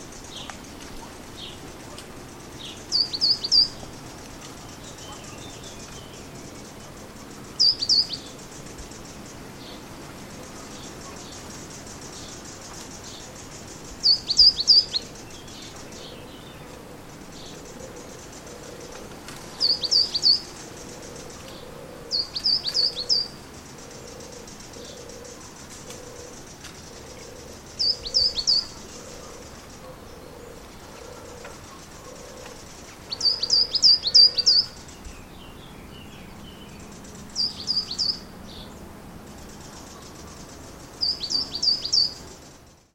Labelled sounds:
Coal Tit (Periparus ater)
- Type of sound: song